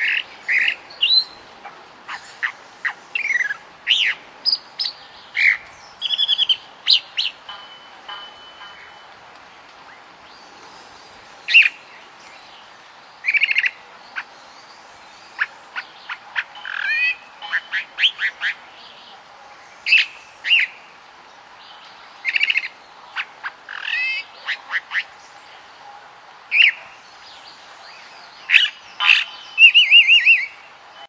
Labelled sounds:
Chalk-browed Mockingbird (Mimus saturninus)
- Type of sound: song